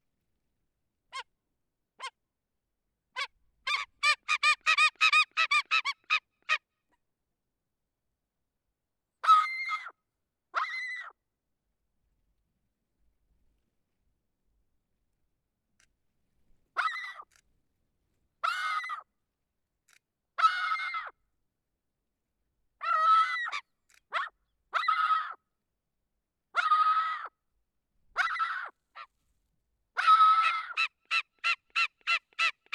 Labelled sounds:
Brown Skua (Stercorarius antarcticus)